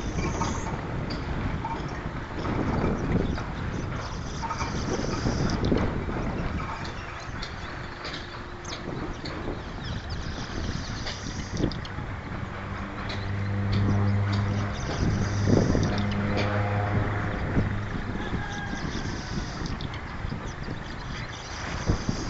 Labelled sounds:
Blue-and-white Swallow (Pygochelidon cyanoleuca)